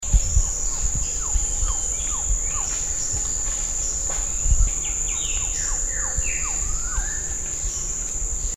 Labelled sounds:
Black-tailed Trogon (Trogon melanurus)
- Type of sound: song
- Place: San Jose de Guaviare - Departamento del Guaviare, Colombia
- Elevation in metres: 50
- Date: 2012-06-26 13:20